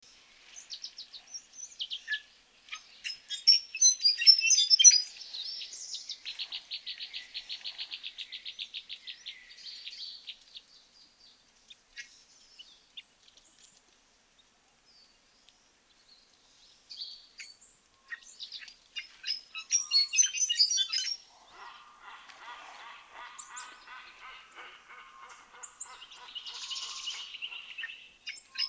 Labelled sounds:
Sharpe's Starling (Poeoptera sharpii)
- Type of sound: call, song
- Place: Harenna Forest, Ethiopia
- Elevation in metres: 2100
- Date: 2015-01-03 10:00
- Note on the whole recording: natural vocalizations; a long cut with many songs and calls from a bird perched hidden near the top of a large tree at the edge of a clearing in primary forest